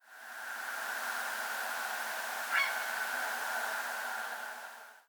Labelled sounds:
Grey Heron (Ardea cinerea)
- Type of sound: flight call
- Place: Tychy Hetmańska (near Tychy), Tychy, śląskie, Poland
- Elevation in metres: 260
- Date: 2019-06-01 02:02
- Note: Nocturnal recording in the city, high pass filter 800 Hz, 24 dB, ZOOM H1